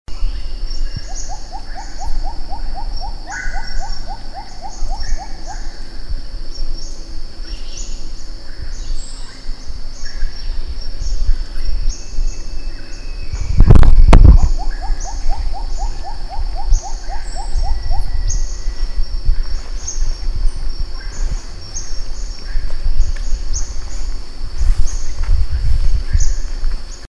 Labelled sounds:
Amboyna Cuckoo-Dove (Macropygia amboinensis)
- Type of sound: song
- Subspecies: amboinensis
- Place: Seram, Indonesia